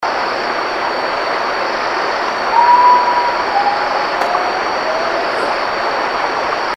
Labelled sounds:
Common Potoo (Nyctibius griseus)
- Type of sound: song
- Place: Taquaril - Petrópolis - RJ, Brazil
- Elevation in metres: 1000
- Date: 2007-10-28 01:30